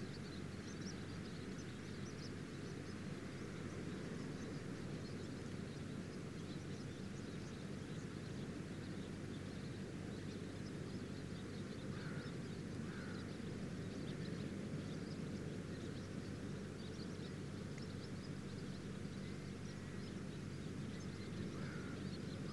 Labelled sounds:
Barn Swallow (Hirundo rustica)
- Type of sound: call